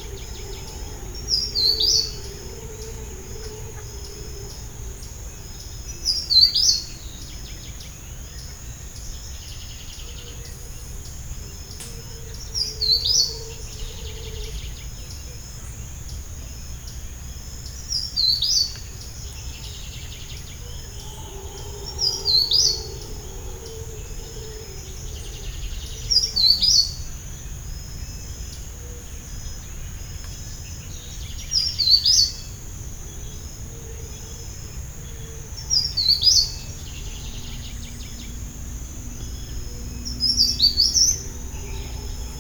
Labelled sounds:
Isthmian Wren (Cantorchilus elutus)
- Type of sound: song